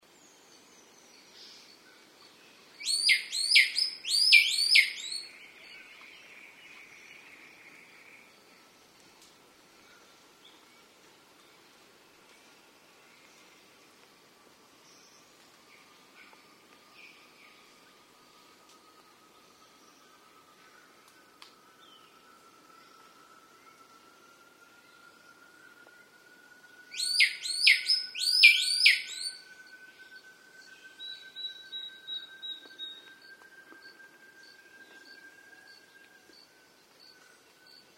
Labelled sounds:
Cinnamon-vented Piha (Lipaugus lanioides)
- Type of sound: song
- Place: Boa Nova, BA - wet forest, Brazil
- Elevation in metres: 700
- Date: 2001-11-07 06:35